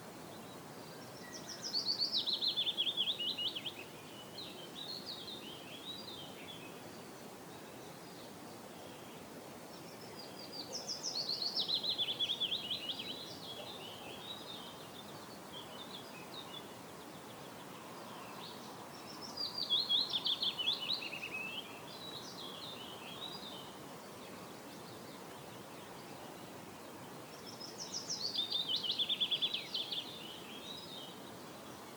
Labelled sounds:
Willow Warbler (Phylloscopus trochilus)
- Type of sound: song